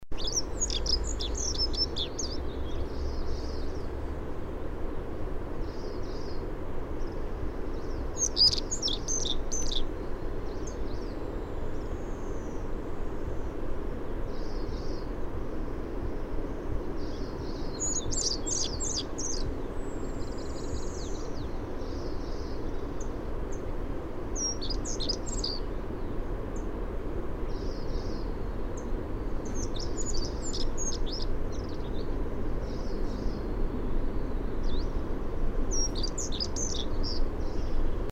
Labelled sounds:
White-throated Redstart (Phoenicurus schisticeps)
- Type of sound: song
- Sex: male
- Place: Balang Shan Pass, Sichuan, China
- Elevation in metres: 4500
- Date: 2014-06-14 10:00